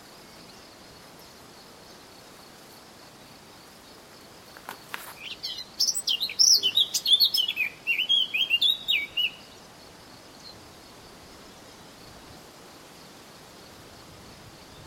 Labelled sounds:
Eurasian Blackcap (Sylvia atricapilla)
- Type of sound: song